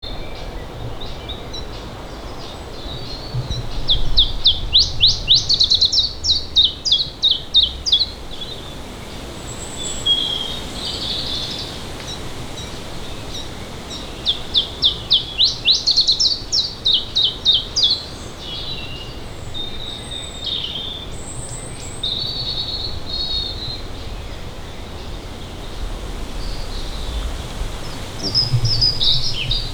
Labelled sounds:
Iberian Chiffchaff (Phylloscopus ibericus)
- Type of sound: song
- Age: adult
- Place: Great Britain (near Rushmere Saint Andrew), Suffolk, England, United Kingdom
- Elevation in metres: 30
- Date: 2021-05-30 17:30
- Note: Habitat: Woodland. Has been reported in area for over a month now, but my first recording. This recording an MP3 extracted from an MP4 taken on Sony Alpha with RODE Videomic Pro+